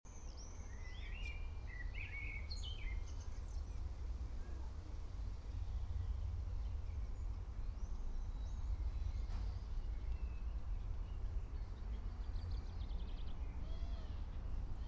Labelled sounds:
Common Swift (Apus apus)
- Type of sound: flight call
- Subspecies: apus
- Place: Norwich, Norfolk, England, United Kingdom
- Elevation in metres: 10
- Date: 2016-05-20 19:00